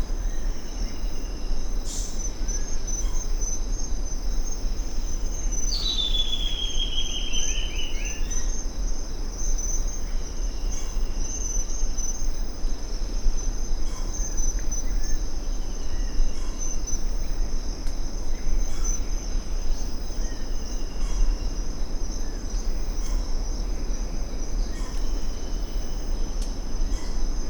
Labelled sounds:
Stresemann's Bristlefront (Merulaxis stresemanni)
- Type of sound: call